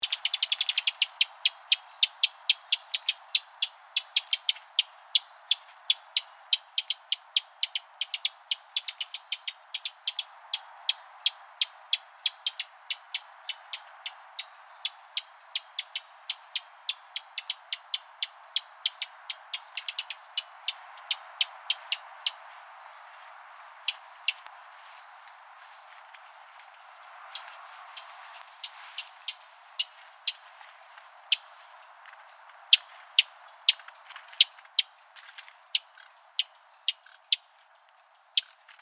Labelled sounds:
Sooty Fox Sparrow (Passerella unalaschcensis)
- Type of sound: call
- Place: Patrick's Point State Park, Humboldt Co., California, United States
- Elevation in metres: 0
- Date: 2009-01-14 16:00